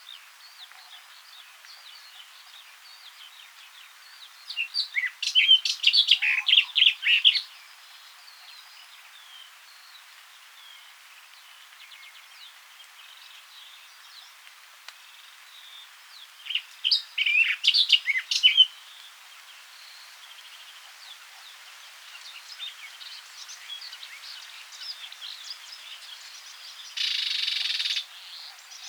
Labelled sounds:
Barred Warbler (Curruca nisoria)